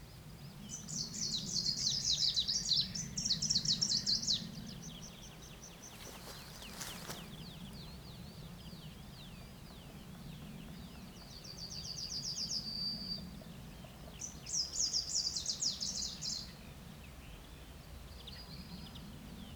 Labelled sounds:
Greenish Warbler (Phylloscopus trochiloides)
- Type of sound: song